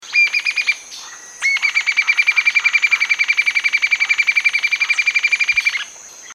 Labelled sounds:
Green-tailed Jacamar (Galbula galbula)
- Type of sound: song
- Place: Rio Grande, Sierra de Imataca, Bolívar, Venezuela
- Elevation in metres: 300
- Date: 2009-03-29